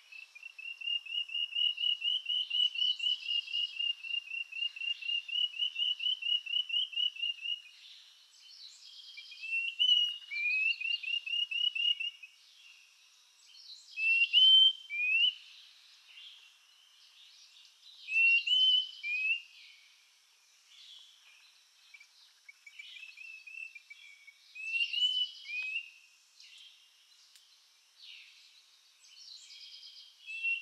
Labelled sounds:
Greater Pewee (Contopus pertinax)